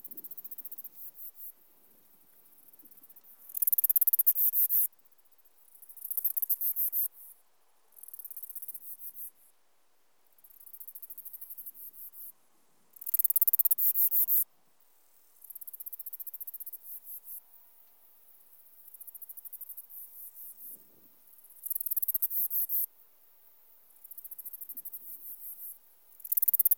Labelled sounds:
Neocallicrania selligera
- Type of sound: calling song